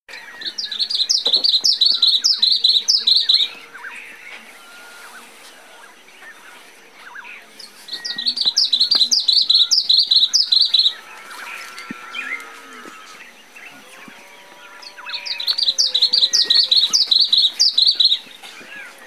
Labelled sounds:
Red-faced Crombec (Sylvietta whytii)
- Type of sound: song
- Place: Nyabushozi, Kiruhura, Western Region, Uganda
- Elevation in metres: 1300
- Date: 2015-07-12 06:57